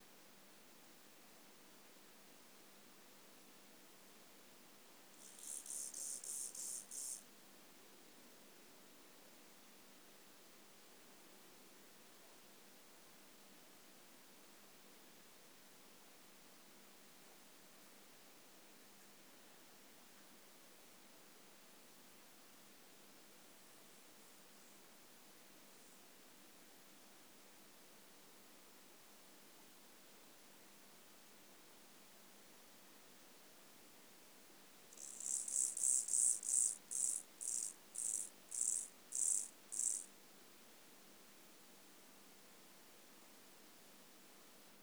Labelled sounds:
Chorthippus mollis
- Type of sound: calling song
- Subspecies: ignifer
- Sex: male
- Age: adult
- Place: Ticino, Val Lavizzara, Fusio, Switzerland
- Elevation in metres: 1250
- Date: 1991-09-25
- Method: studio recording